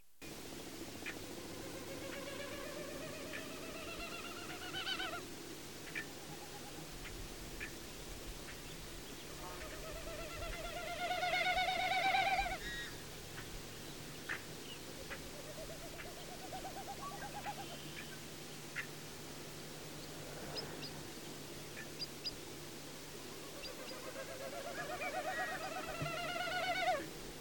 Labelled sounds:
Wilson's Snipe (Gallinago delicata)
- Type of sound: flight call
- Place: Williams Lake, Cariboo, British Columbia, Canada
- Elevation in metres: 600
- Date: 1984-06-22 09:00